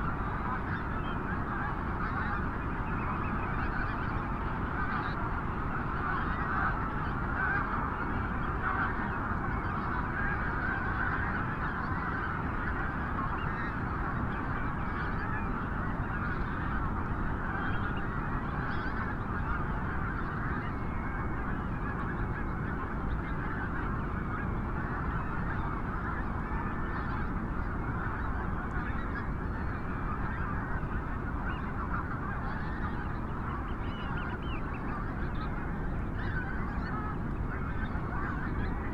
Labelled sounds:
Pink-footed Goose (Anser brachyrhynchus)